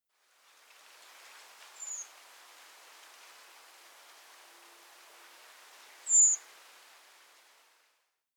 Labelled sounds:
Redwing (Turdus iliacus)
- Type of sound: flight call, nocturnal flight call
- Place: Arnhem, Arnhem, Gelderland, Netherlands
- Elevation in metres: 10
- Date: 2016-10-13 00:37